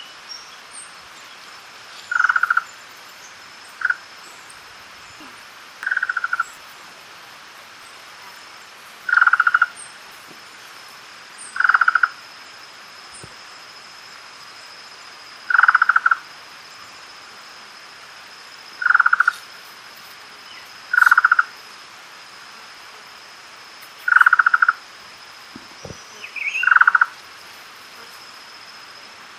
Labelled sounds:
Surucua Trogon (Trogon surrucura)